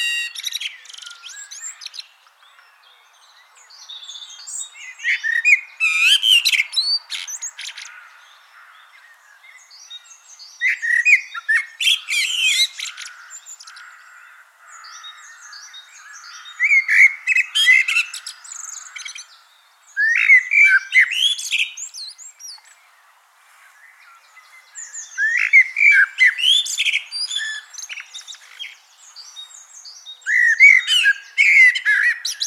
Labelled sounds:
Common Blackbird (Turdus merula)
- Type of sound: song